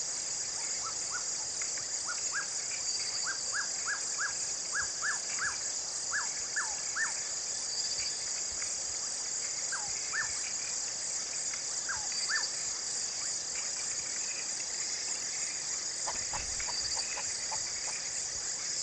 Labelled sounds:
Freckled Nightjar (Caprimulgus tristigma)
- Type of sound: flight call, song
- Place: Ainguel, Guinea
- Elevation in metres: 900
- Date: 2022-05-25 19:30